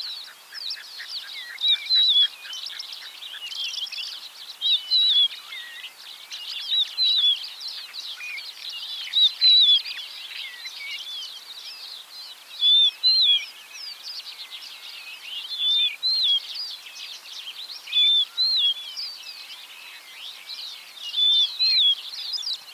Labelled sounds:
Rufous-naped Lark (Mirafra africana)
- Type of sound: song